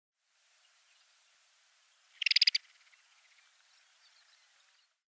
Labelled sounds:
Thick-billed Longspur (Rhynchophanes mccownii)
- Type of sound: flight call
- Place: Dillon, Beaverhead County, Montana, United States
- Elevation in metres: 1600
- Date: 2011-06-05 05:57
- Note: part of recording XC153566